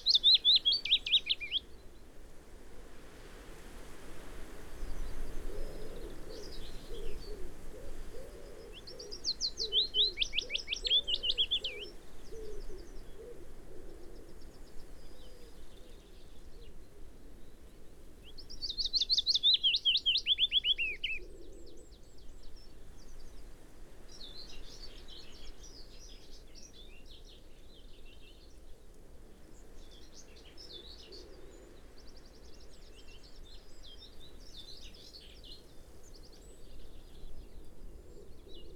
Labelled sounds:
Willow Warbler (Phylloscopus trochilus)
- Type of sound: song